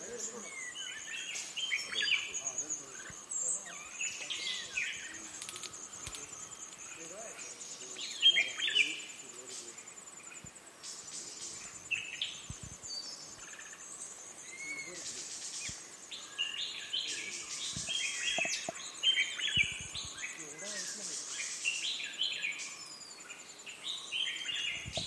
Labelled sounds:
White-bellied Blue Flycatcher (Cyornis pallidipes)
- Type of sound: call
- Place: Bhimashankar, Pune, Maharashtra, India
- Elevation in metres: 950
- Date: 2011-04-02 18:49